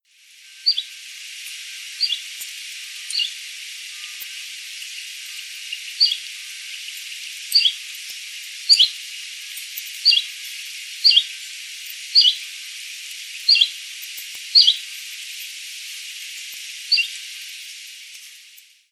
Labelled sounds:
Common Chiffchaff (Phylloscopus collybita)
- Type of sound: call, pia-call
- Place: Eriskircher Ried FN, Bodenseekreis, Friedrichshafen, Baden-Württemberg, Germany
- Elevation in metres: 400
- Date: 2011-11-04 09:30